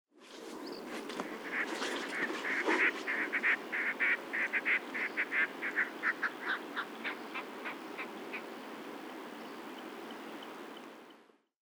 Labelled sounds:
Imperial Snipe (Gallinago imperialis)
- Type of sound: display, flight call, song
- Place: Bosque Paja Blanca, Chota, Cajamarca, Peru
- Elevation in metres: 2900
- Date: 2008-08-10 5:59